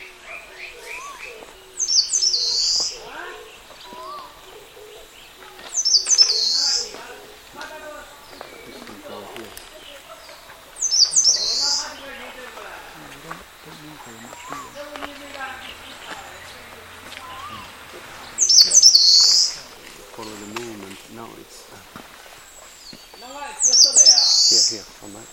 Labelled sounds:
Eastern Crowned Warbler (Phylloscopus coronatus)
- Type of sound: call, song
- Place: Changqing nature reserve, Shaanxi, China
- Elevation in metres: 2000
- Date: 2015-05-25 09:00